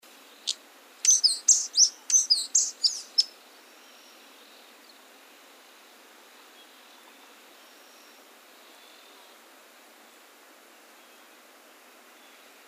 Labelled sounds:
Golden-tailed Sapphire (Chrysuronia oenone)
- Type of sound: song
- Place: Tunnel near Tarapoto, San Martin, Peru
- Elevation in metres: 1100
- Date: 2009-12-23 09:50